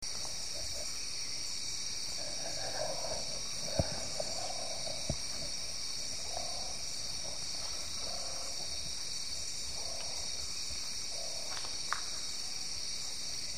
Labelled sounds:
West Solomons Owl (Athene jacquinoti)
- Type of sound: song
- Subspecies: eichhorni
- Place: Arawa, Bougainville Island, Solomon Islands, Papua New Guinea
- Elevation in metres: 800
- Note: near sea level. potential split